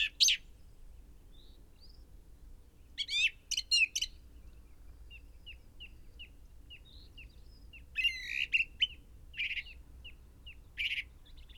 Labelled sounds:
Song Thrush (Turdus philomelos)
- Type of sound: song